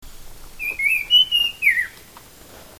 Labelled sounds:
Sikkim Wedge-billed Babbler (Stachyris humei)
- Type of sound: song
- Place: Eaglenest Wildlife Sanctuary, Arunachal Pradesh, India
- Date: 2006-04-11